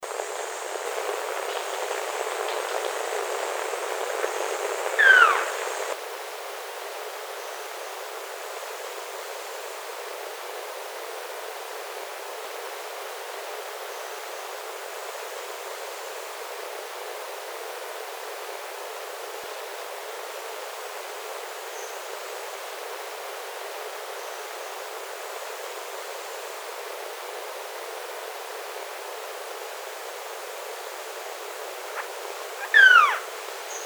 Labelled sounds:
Black-headed Berryeater (Carpornis melanocephala)
- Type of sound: call
- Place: Murici, Alagoas, Brazil
- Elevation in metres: 110